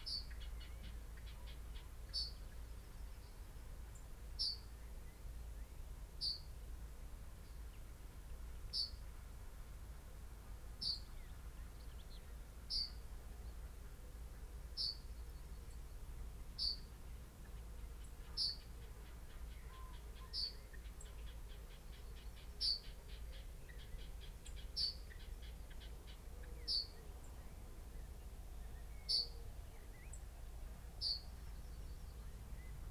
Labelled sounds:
Yellowhammer (Emberiza citrinella)
- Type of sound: call